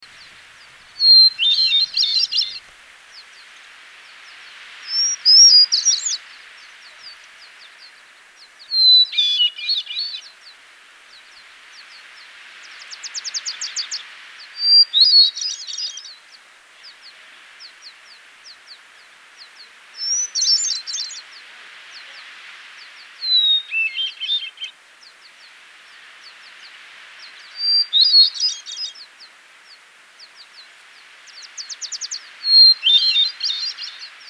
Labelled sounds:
Hermit Thrush (Catharus guttatus)
- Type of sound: song
- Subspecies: guttatus
- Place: Cape Nome, Nome Census Area, Alaska, United States
- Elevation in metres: 80
- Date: 2015-06-02 06:40